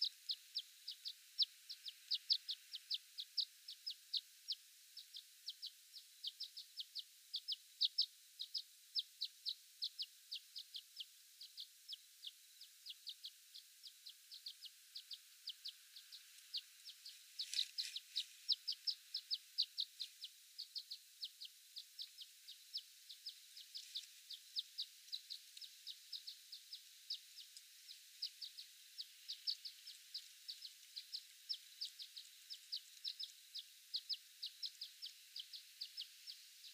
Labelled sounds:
Violet-green Swallow (Tachycineta thalassina)
- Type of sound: flight dawn song